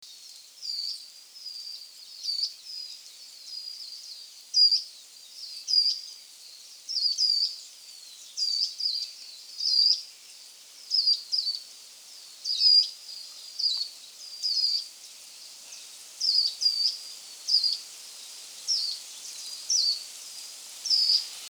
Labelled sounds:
Abyssinian White-eye (Zosterops abyssinicus)
- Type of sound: call
- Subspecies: arabs
- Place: Wadi Darbat, Dhofar, Oman
- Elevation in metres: 280
- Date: 2018-01-28 12:00